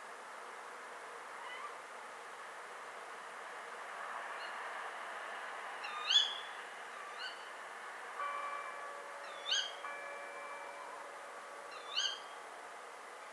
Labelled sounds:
Tawny Owl (Strix aluco)